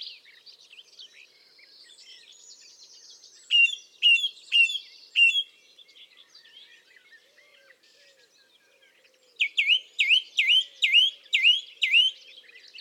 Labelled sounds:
Song Thrush (Turdus philomelos)
- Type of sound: song